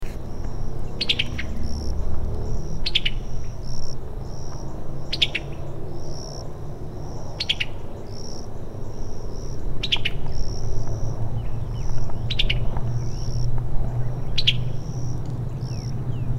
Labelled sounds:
Summer Tanager (Piranga rubra)
- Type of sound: call
- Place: Walnut Grove campsite, Milford Lake SP, Geary County, Kansas, United States
- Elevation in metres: 360
- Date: 2017-05-11 20:15